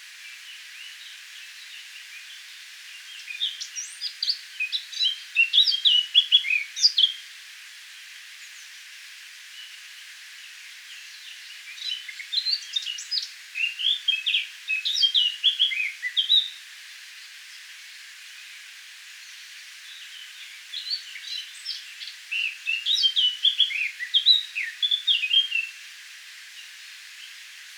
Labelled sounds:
Eurasian Blackcap (Sylvia atricapilla)
- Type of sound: song